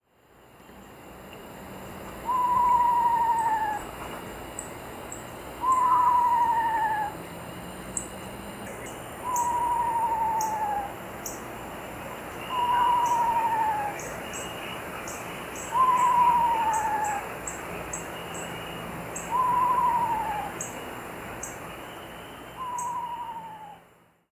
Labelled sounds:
Eastern Screech Owl (Megascops asio)
- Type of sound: call
- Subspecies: floridanus
- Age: adult
- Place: Skidaway Island, Chatham County, GA USA, United States
- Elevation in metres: 0
- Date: 2019-09-25 18:30
- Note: This whinny was coerced. This call is a defensive call, proclaiming a territory is occupied. It was more to find out if the area still supported screech-owls. They seem to have since disappeared from this location